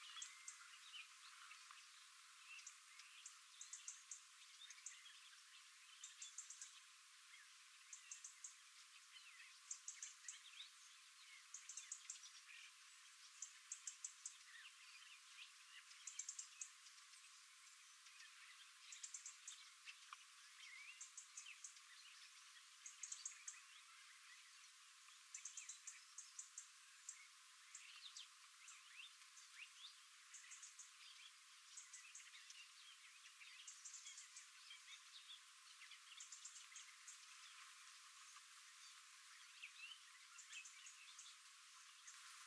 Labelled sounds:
European Robin (Erithacus rubecula)
- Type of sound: call